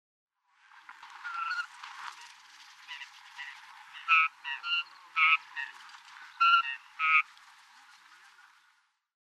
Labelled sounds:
Temminck's Courser (Cursorius temminckii)
- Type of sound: call
- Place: Engikaret Lark plains, Arusha, Tanzania
- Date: 2019-10-30 10:00
- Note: Calls of a group in flight